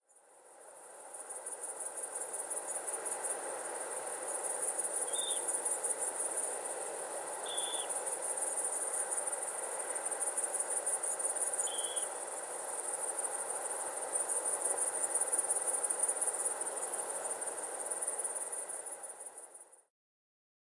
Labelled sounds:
Dunlin (Calidris alpina)
- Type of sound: nocturnal flight call
- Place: Landsort, Nynäshamn Municipality, Stockholms län, Sweden
- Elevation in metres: 10
- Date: 2021-08-17 23:30